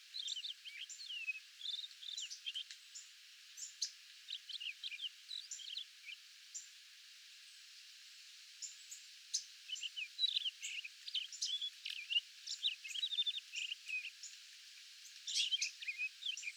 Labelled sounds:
Townsend's Solitaire (Myadestes townsendi)
- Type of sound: song